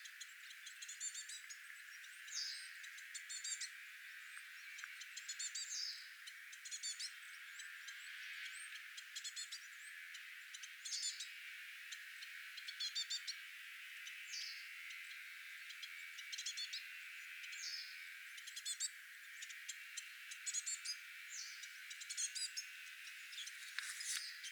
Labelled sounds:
Coal Tit (Periparus ater)
- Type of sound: call
- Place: Rechka Mishiha village at Baikal Ringing Station, Tankhoy, Irkutsk, Russian Federation
- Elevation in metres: 461
- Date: 2018-05-26 10:59